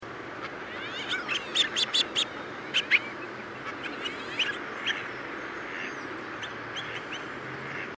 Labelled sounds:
Common Pochard (Aythya ferina)
- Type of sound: displaying
- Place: City of Westminster (near London), Greater London, England, United Kingdom
- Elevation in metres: 0
- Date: 2017-04-20 07:00